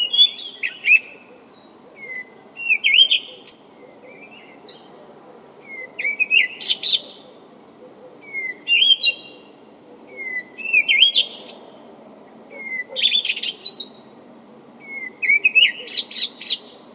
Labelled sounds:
Cape Robin-Chat (Cossypha caffra)
- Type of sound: song